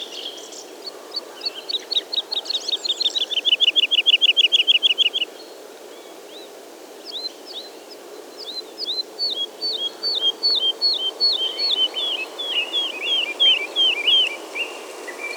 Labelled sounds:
Woodlark (Lullula arborea)